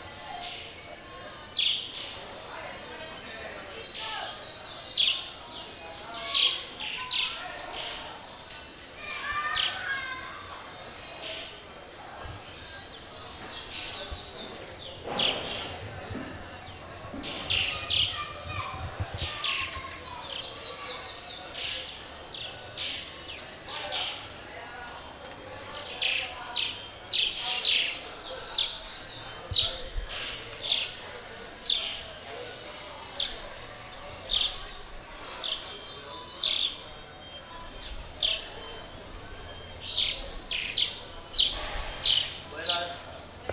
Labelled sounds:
Grey-breasted Martin (Progne chalybea)
- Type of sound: song